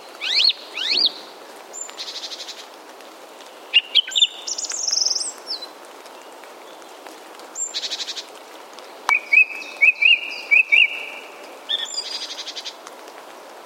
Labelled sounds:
Song Thrush (Turdus philomelos)
- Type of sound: song